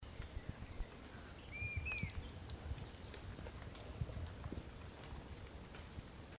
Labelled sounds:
Yellow-crowned Tyrannulet (Tyrannulus elatus)
- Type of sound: call
- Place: 17km NW Pedro Vicente Maldonado, Pichincha, Ecuador
- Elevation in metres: 300
- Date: 1997-07-12 08:50
- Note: Natural call from unseen bird in distrubed tropical forest